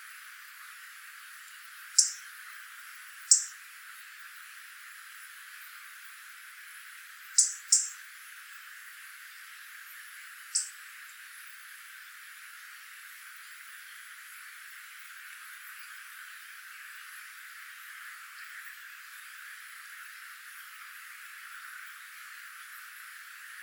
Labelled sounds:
European Robin (Erithacus rubecula)
- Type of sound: call